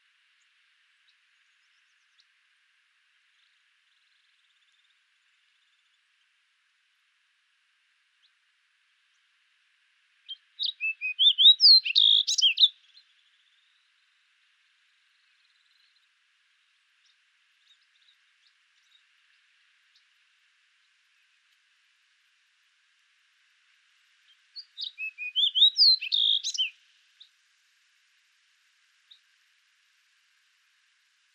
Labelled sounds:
Slate-colored Fox Sparrow (Passerella schistacea)